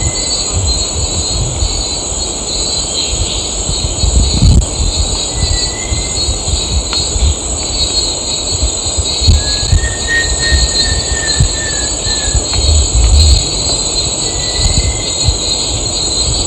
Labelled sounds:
Streak-chested Antpitta (Hylopezus perspicillatus)